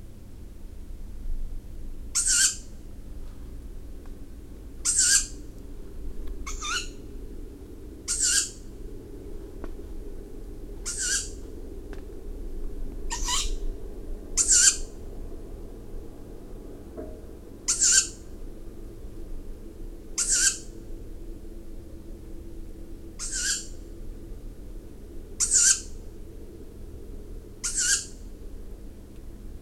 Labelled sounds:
Tawny Owl (Strix aluco)
- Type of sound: begging call